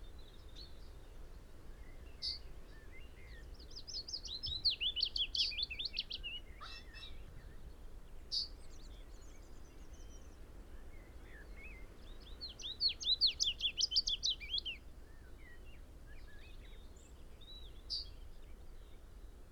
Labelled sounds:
Willow Warbler (Phylloscopus trochilus)